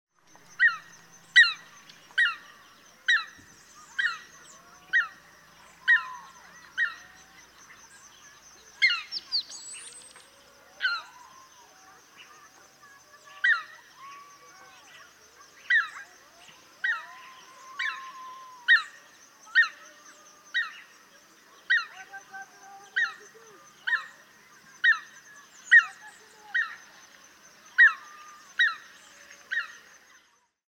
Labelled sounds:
Hemprich's Hornbill (Lophoceros hemprichii)
- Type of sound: call
- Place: Portuguese bridge, Debre Libanos, Ethiopia
- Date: 2015-11-30 18:00